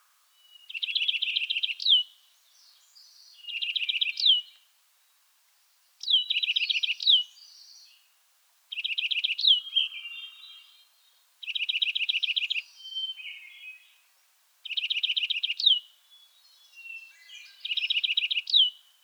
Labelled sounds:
Olive Warbler (Peucedramus taeniatus)
- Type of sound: dawn song